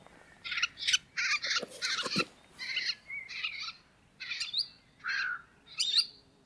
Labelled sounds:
Green Sandpiper (Tringa ochropus)
- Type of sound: call
- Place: Berlin, Berlin, Germany
- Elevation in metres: 30
- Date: 2021-04-02 09:07
- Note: the same recording as XC635301